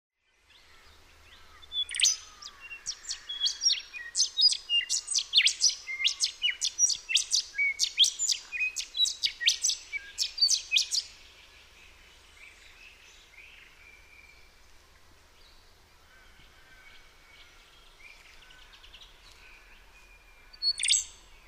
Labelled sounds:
Rufous Songlark (Cincloramphus mathewsi)
- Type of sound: song and call
- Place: One Eye State Forest, Heathcote, Victoria, Australia
- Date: 2023-10-15 14:00